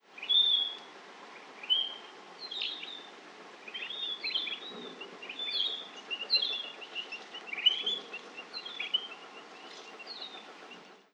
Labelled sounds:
Pine Grosbeak (Pinicola enucleator)
- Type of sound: call
- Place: Baggböle, Umeå, Västerbottens län, Sweden
- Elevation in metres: 10
- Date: 2021-12-09 09:00